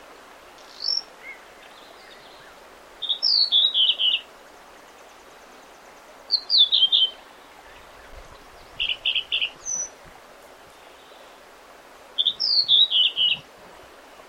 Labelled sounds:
Firethroat (Calliope pectardens)
- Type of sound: song